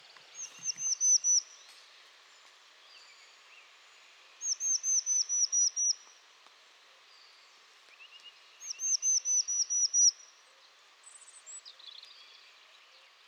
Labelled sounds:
Willow Tit (Poecile montanus)
- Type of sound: song, elongated song
- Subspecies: montanus
- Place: Saint-Jean-Saint-Nicolas, Hautes-Alpes, Provence-Alpes-Côte d'Azur, France
- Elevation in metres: 1800
- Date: 2021-05-29 06:00